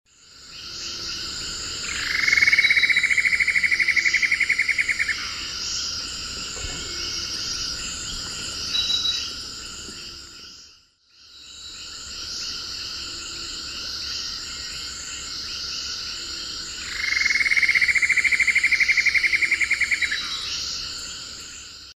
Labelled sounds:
Cinnamon-throated Woodcreeper (Dendrexetastes rufigula)
- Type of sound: song
- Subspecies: devillei
- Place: Sucumbíos: 'Sacha Lodge', n bank Río Napo, Ecuador
- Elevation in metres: 220
- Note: Moore et al. 2013: Bird Sounds of Ecuador DVD At dusk. Interval halved